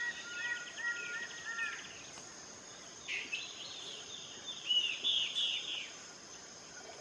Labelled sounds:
Yellow-crowned Elaenia (Myiopagis flavivertex)
- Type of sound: song
- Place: Caño el guamo, Cartagena del Chairá, Caquetá, Colombia
- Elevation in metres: 190
- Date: 2018-04-07 13:05
- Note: mixed flock with species such as:Cymbilaimus lineatus,Thamnophilus murinus,Myrmotherula ambigua,Tyranneutes stolzmanni,Hylophilus thoracicus. a song of tyrannidae is heard